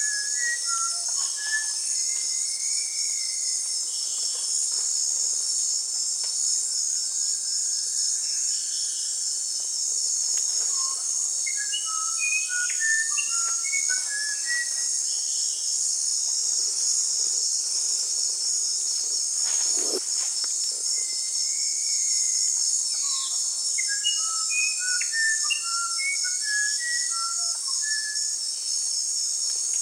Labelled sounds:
Musician Wren (Cyphorhinus arada)
- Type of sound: song